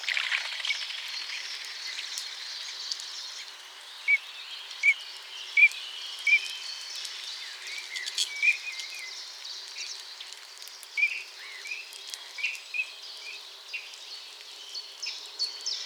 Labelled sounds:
Eurasian Teal (Anas crecca)
- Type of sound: alarm call, call, flight call
- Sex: female, male
- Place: Les Bréviaires, Yvelines, Île-de-France, France
- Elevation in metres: 170
- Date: 2019-03-30 07:00